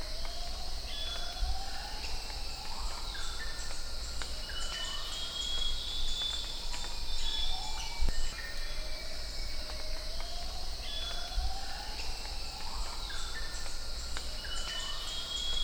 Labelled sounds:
Crimson-winged Woodpecker (Picus puniceus)
- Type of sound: song